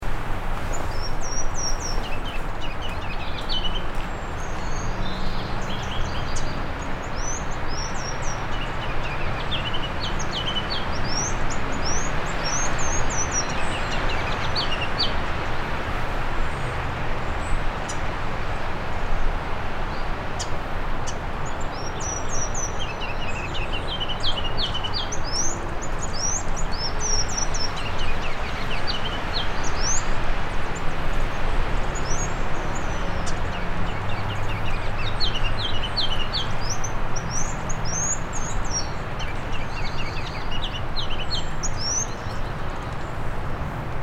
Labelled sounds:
Ruby-crowned Kinglet (Corthylio calendula)
- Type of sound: song
- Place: Swan Lake, Victoria, Vancouver Island, BC, Canada
- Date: 2013-03-17 10:36